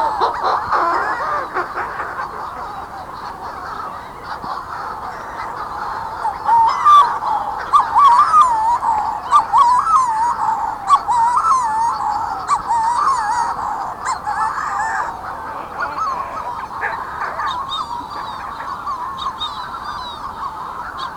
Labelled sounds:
Manx Shearwater (Puffinus puffinus)